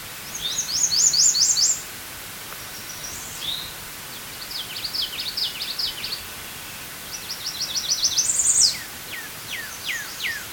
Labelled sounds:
Prothonotary Warbler (Protonotaria citrea)
- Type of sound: song
- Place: Sandy Hook, Monmouth Co., NJ, United States
- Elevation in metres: 0
- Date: 2020-06-05 08:00
- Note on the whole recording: Locust Grove